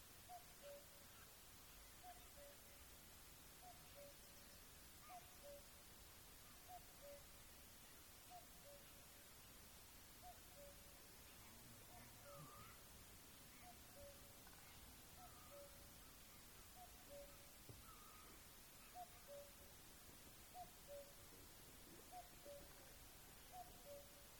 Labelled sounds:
Common Cuckoo (Cuculus canorus)